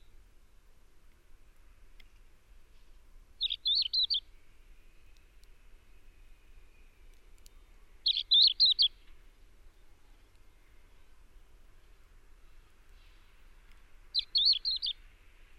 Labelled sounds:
Crested Lark (Galerida cristata)
- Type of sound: song